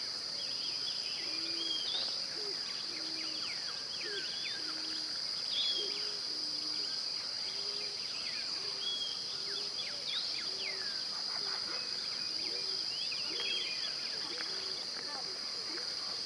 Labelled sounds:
Scaled Pigeon (Patagioenas speciosa)
- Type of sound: song
- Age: adult
- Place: Condomínio Mansões do Araguaia - Nova Crixás, Goiás, Brazil
- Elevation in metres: 240
- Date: 2023-10-14 5:55
- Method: in the hand